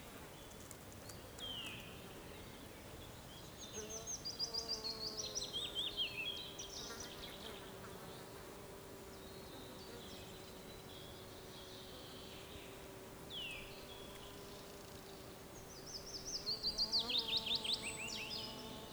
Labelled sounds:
Willow Warbler (Phylloscopus trochilus)
- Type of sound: song